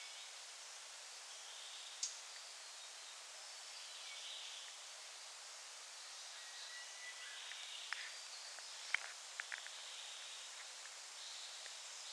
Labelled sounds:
Paradise Riflebird (Ptiloris paradiseus)
- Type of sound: call